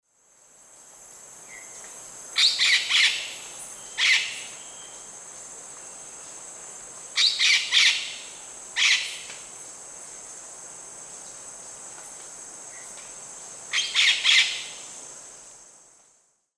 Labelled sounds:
Blue-headed Parrot (Pionus menstruus)
- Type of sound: call
- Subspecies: rubrigularis
- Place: Esmeraldas: Playa de Oro, foothill zone ca. 7 km E of village, Río Santiago, Ecuador
- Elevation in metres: 150
- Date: 1998-01-12